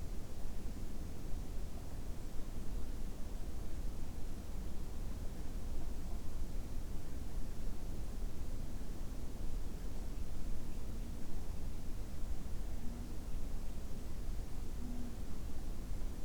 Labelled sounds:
Long-eared Owl (Asio otus)